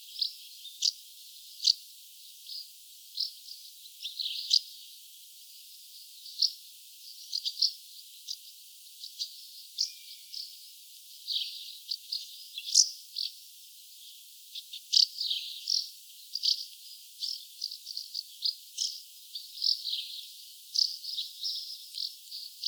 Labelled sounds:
Common House Martin (Delichon urbicum)
- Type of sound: call